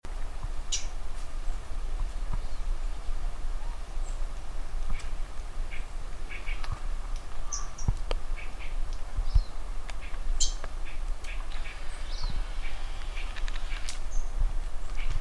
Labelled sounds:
Wilson's Warbler (Cardellina pusilla)
- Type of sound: call, song
- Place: Rocky Point Bird Observatory, Metchosin, Vancouver Island, BC, Canada
- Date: 2012-08-20 10:26